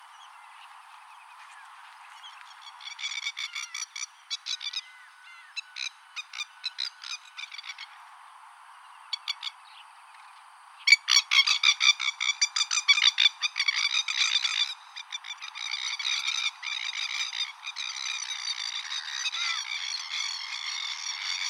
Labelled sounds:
Masked Lapwing (Vanellus miles)
- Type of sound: alarm call, call, flight call
- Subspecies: miles
- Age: adult
- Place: Marina East Drive, Singapore
- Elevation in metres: 0
- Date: 2023-01-02 08:30
- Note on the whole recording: Flock calls of 12 birds being flushed